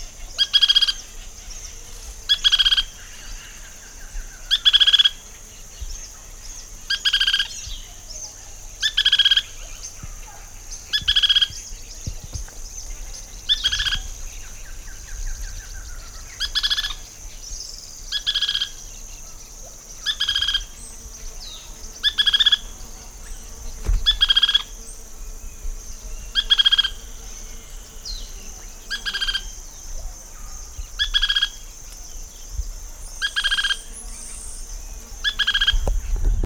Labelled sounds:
Dark-breasted Spinetail (Synallaxis albigularis)
- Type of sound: song